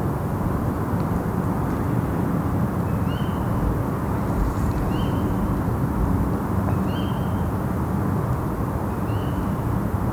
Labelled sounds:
Tawny Owl (Strix aluco)